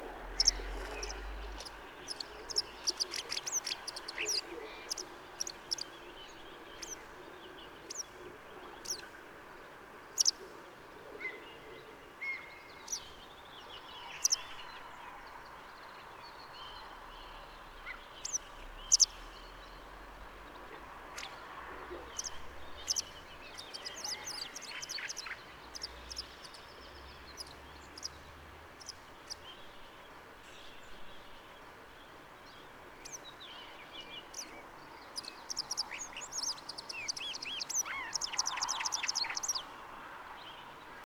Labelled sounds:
White Wagtail (Motacilla alba)
- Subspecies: alba